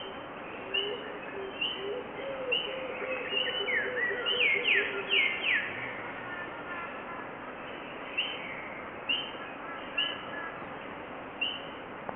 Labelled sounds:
Eastern Bronze-naped Pigeon (Columba delegorguei)
- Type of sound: song
- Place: Vikongwa camp and general area, Ndundulu, Udzungwa Mts, Tanzania
- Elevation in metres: 1575
- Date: 2018-11-04 15:39
- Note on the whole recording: Volume increase and very aggressive low pass filter applied using Audacity